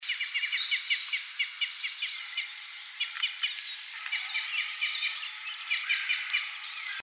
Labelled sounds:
Scottish Crossbill (Loxia scotica)
- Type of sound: call
- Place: Dulnain Bridge, Highland Council, Scotland, United Kingdom
- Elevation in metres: 260
- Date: 2023-06-03 08:00